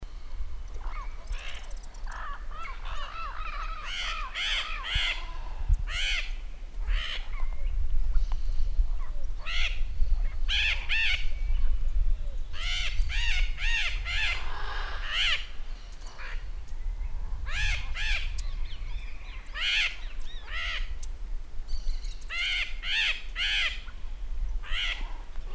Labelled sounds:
Golden-collared Macaw (Primolius auricollis)
- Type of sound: call
- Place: Bolivia Mojos province, Beni department, Bolivia
- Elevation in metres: 155
- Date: 2006-10-08 15:45